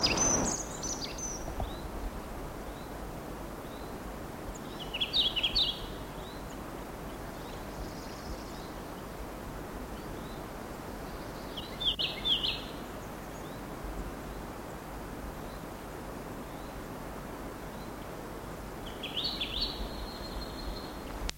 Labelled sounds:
Bianchi's Warbler (Phylloscopus valentini)
- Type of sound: song
- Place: Jiuzhaigou, China
- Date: 1999-05-25